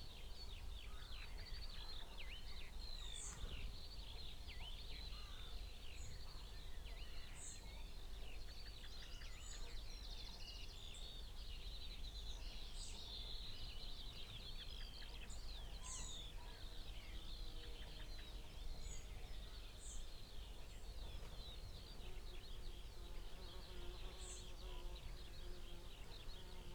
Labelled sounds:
Willow Warbler (Phylloscopus trochilus)